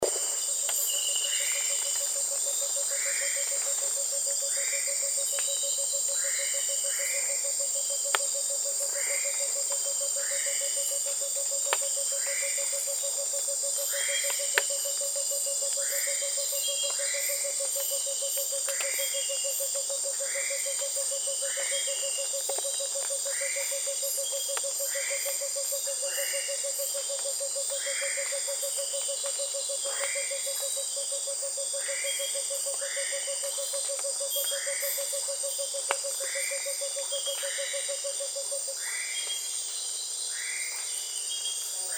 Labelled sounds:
Tawny-bellied Screech Owl (Megascops watsonii)
- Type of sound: song
- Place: Explornapo Lodge, Rio Sucusari, Loreto, Peru
- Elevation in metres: 100
- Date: 2013-12-26 18:30